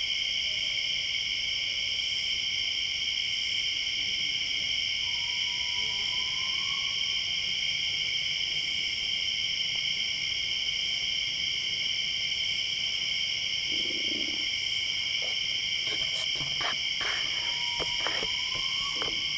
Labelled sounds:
Barred Owl (Strix varia)